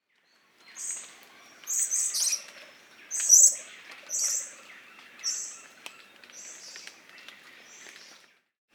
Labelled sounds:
Yellow-billed Lorikeet (Neopsittacus musschenbroekii)
- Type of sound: call
- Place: near Kumul Lodge, Enga province, Papua New Guinea
- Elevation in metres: 2600
- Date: 2012-07-24 07:30